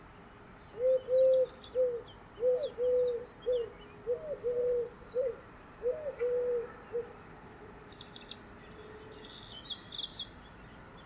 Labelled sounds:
Eurasian Collared Dove (Streptopelia decaocto)
- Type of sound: song
- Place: Stiller Nándor (near Vecsés), Monor District, Pest County, Hungary
- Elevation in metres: 130
- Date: 2022-04-23 08:08